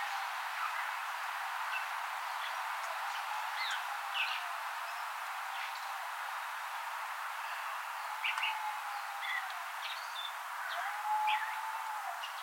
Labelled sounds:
Common Blackbird (Turdus merula)
- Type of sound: call